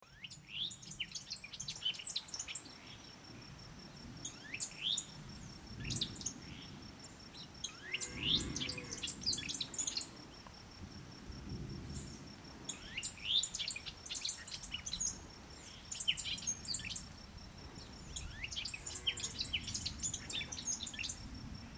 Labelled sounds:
Green-chinned Euphonia (Euphonia chalybea)
- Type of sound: song
- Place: pouso redondo, santa catarina, brazil, Brazil
- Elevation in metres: 545
- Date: 2011-04-25 16:59
- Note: evening song